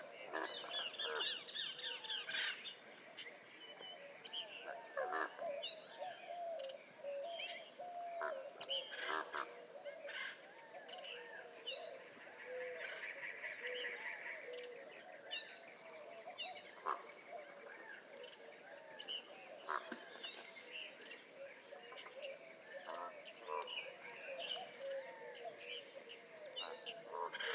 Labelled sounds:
Northern Raven (Corvus corax)
- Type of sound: call